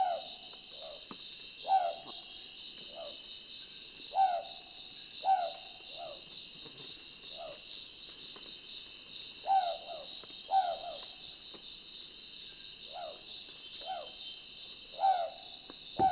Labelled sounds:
Papuan Boobook (Ninox theomacha)
- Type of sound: song